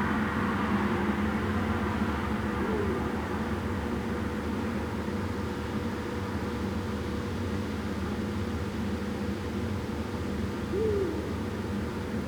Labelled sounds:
Eurasian Eagle-Owl (Bubo bubo)
- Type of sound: song